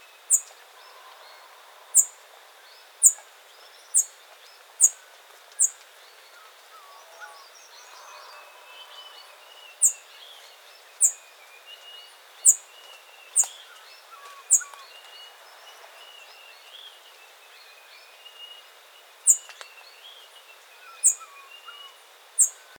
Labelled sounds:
Pale-headed Brushfinch (Atlapetes pallidiceps)
- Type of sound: call